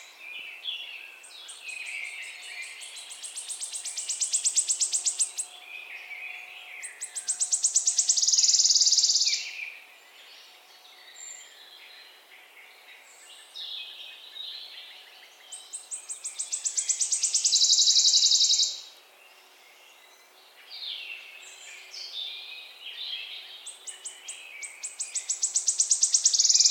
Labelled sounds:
Wood Warbler (Phylloscopus sibilatrix)
- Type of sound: song